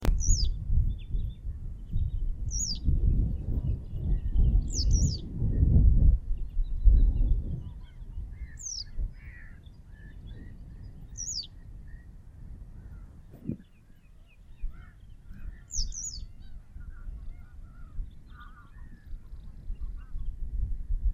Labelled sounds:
Western Yellow Wagtail (Motacilla flava)
- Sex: male
- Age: adult
- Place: Håbo Municipality, Uppsala län, Sweden
- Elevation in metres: 0
- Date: 2020-05-09 13:00